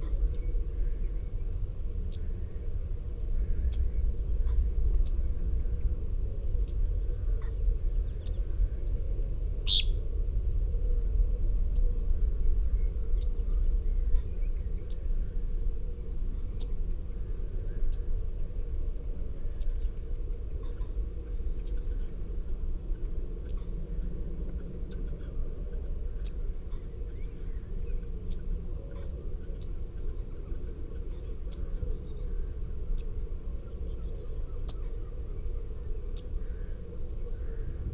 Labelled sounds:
Corn Bunting (Emberiza calandra)
- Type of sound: call